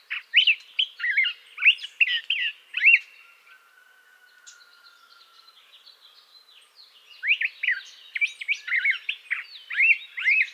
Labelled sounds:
Curve-billed Thrasher (Toxostoma curvirostre)